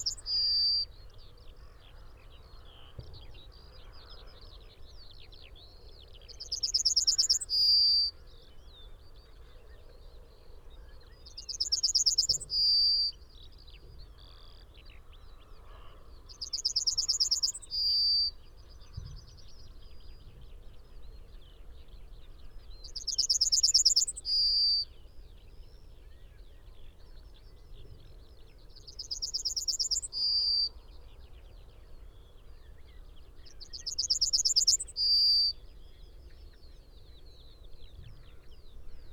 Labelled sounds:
Yellowhammer (Emberiza citrinella)
- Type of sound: song